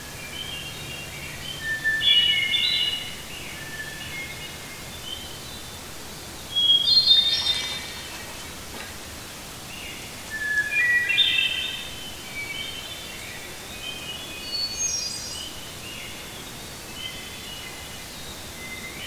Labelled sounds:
Hermit Thrush (Catharus guttatus)